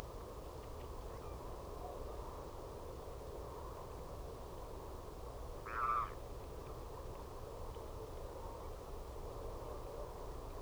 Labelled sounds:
Mute Swan (Cygnus olor)
- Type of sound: call
- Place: Tacumshin Lake (East End), County Wexford, Ireland
- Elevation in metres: 0
- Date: 2024-01-06 23:30